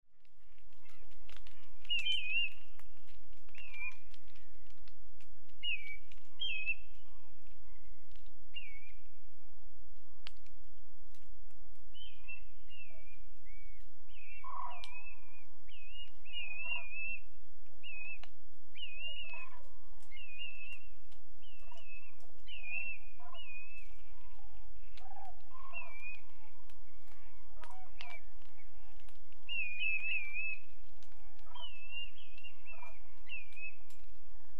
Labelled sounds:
Grey Plover (Pluvialis squatarola)
- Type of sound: call
- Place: Akcja Siemianowka Bird Ringing Station (near Siemianowka), Podlaskie Voivodeship, Poland
- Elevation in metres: 150
- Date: 2020-10-16 05:30